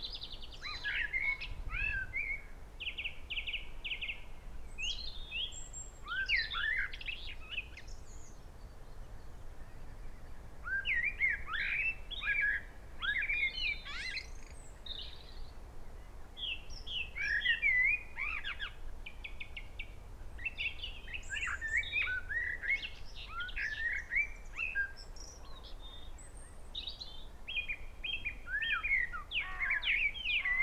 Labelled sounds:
Common Blackbird (Turdus merula)
- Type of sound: song